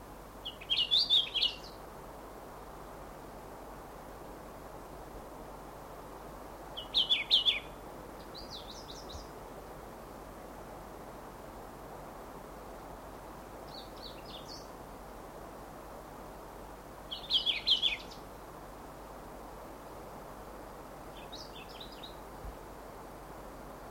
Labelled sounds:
Bianchi's Warbler (Phylloscopus valentini)
- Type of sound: song